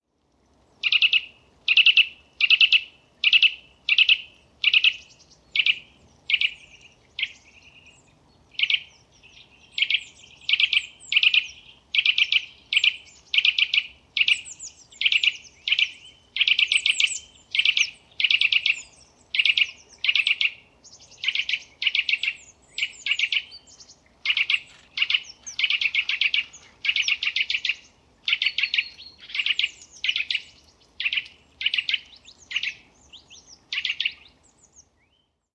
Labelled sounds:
Eurasian Nuthatch (Sitta europaea)
- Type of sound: call
- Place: Bådahällan, Umeå Municipality, Västerbotten County, Sweden
- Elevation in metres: 0
- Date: 2022-12-07 08:00